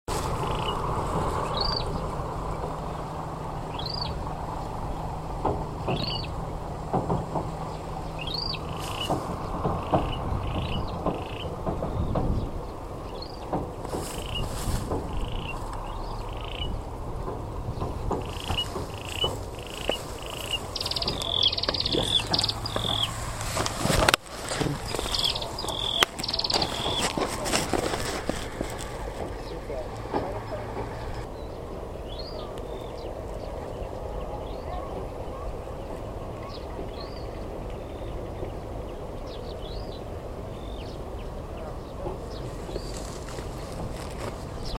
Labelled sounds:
Cambodian Tailorbird (Orthotomus chaktomuk)
- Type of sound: call
- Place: Phnom Penh, Russei Keo, Kandal, Cambodia
- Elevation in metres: 10
- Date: 2014-03-07 13:00